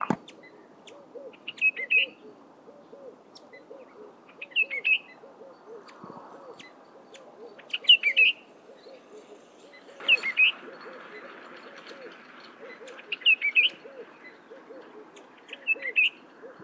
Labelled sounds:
African Red-eyed Bulbul (Pycnonotus nigricans)
- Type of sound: song
- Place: Klerksdorp, Southern DC, North West, South Africa
- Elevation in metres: 1400
- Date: 2018-06-25 08:00
- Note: In farmyard garden. Extra Microphone/wind noise cut out